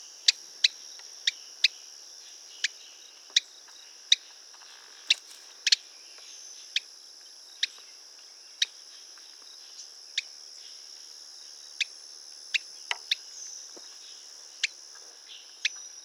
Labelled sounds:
Radde's Warbler (Phylloscopus schwarzi)
- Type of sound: call
- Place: Pak Sha O, Sai Kung District, New Territories, Hong Kong, China
- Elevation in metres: 70
- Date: 2018-12-24 07:30
- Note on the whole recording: Rank grass and herbaceous vegetation at shrubland edge. Normalised, 12dB HP 800Hz